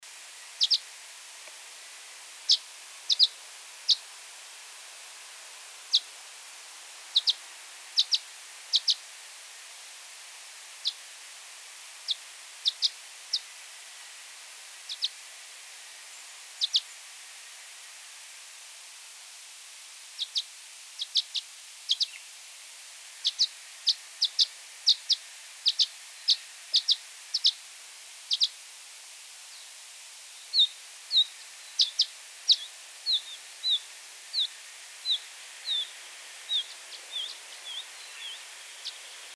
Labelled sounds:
Violet-green Swallow (Tachycineta thalassina)
- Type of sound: call
- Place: Big Sky, Gallatin County, Montana, United States
- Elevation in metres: 1900
- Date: 2016-07-25 13:19